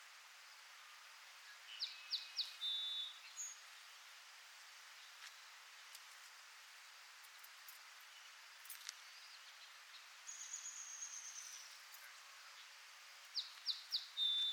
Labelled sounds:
Song Sparrow (Melospiza melodia)
- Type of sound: song
- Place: Fort Collins, Larimer County, Colorado, United States
- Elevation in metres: 1500
- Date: 2016-06-10 07:00
- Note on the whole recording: North Shields Pond Natural Area, recovering gravil pit with numerous puddles and shallow pond. Recording high-pass filtered